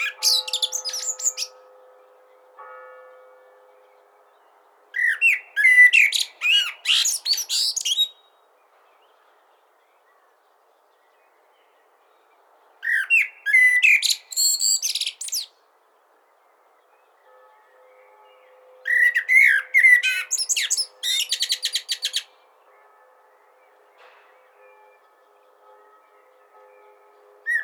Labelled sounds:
Common Blackbird (Turdus merula)